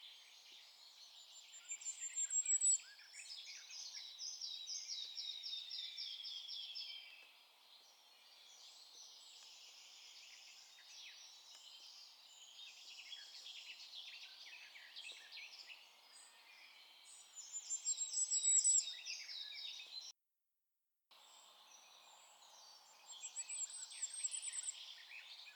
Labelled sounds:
Common Firecrest (Regulus ignicapilla)
- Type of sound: song
- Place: Långsjön, Borlänge, Dalarna, Sweden
- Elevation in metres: 140
- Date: 2023-05-29 05:00
- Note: Song in dense, mixed forest. Traffic noise filtered. Two recordings put together with a short pause in between